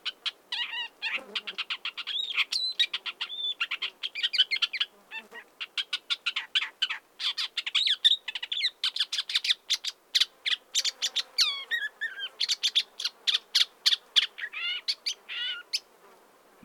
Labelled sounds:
Isabelline Shrike (Lanius isabellinus)
- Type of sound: song